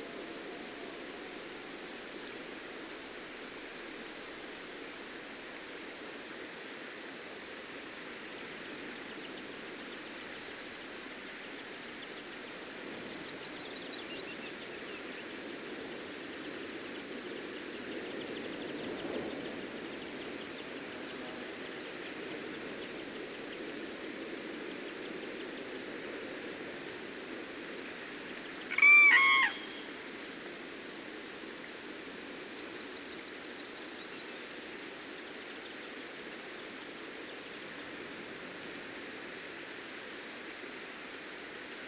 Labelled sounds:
Common Crane (Grus grus)